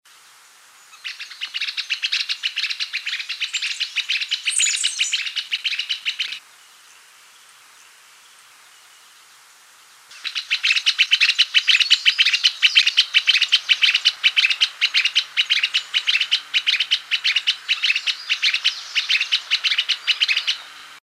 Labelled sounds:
Greater Wagtail-Tyrant (Stigmatura budytoides)
- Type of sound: duet
- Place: La Palizada, Florida, Santa Cruz, Bolivia
- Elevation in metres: 1680
- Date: 2021-02-20 15:02
- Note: DCB 823-15e